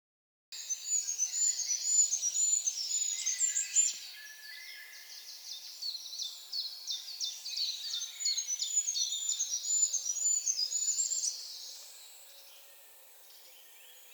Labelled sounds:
Goldcrest (Regulus regulus)
- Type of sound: song
- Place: Landsberg (near Hofstetten), Upper Bavaria, Bavaria, Germany
- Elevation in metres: 700
- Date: 2022-04-16 11:28